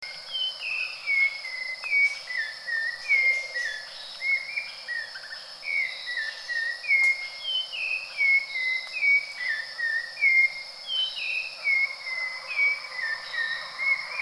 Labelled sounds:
Cocoa Thrush (Turdus fumigatus)
- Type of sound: song
- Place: RPPN Estação Veracel, Porto Seguro, Bahia, Brazil
- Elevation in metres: 90
- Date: 2017-08-15 07:00
- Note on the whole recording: FCF2289 - Fonoteca Casa da Floresta